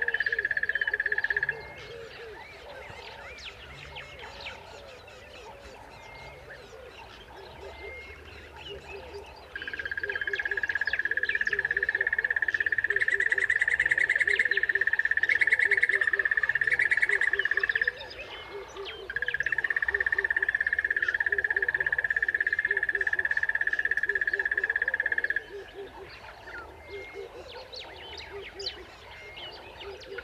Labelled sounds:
Crested Barbet (Trachyphonus vaillantii)
- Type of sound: song